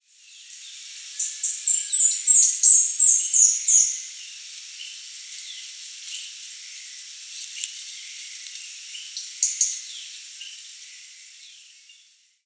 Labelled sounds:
Red-keeled Flowerpecker (Dicaeum australe)
- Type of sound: call, song
- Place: Bluewater, Baggao, Cagayan, Cagayan Valley, Philippines
- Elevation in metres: 190
- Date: 2024-03-24 09:37
- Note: Unseen. ID based on comparison among possible flowerpecker species and match to XC657396